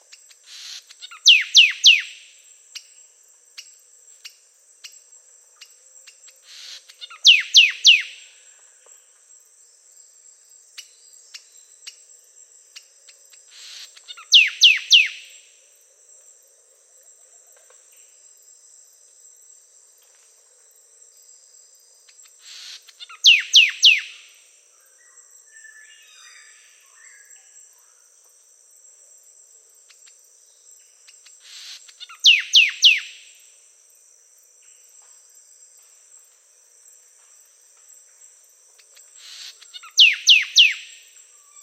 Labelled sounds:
Sooty Thicket Fantail (Rhipidura threnothorax)
- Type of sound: song
- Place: Nimbokrang, Papua, Indonesia
- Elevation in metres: 70
- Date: 2017-09-20 09:00